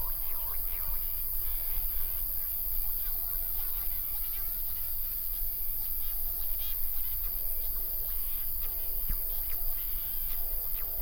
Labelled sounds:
Cory's Shearwater (Calonectris borealis)
- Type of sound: flight call